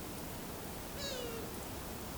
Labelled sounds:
Long-eared Owl (Asio otus)
- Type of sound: call, descending call
- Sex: female
- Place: Chavenay, Yvelines, Île-de-France, France
- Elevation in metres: 80
- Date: 2020-04-06 03:00